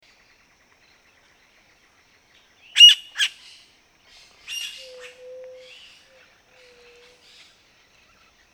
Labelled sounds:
Pale-crested Woodpecker (Celeus lugubris)
- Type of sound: call
- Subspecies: lugubris
- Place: Pousada Piuval, Transpantaneira km 12, MT, Brazil
- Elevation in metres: 120
- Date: 2012-10-11 16:30
- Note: natural vocalization; call from the male of a pair in the foreground, answered by the female of the pair in the background. Both birds were in tall gallery forest near a large lake, and were perched mid-way up a large tree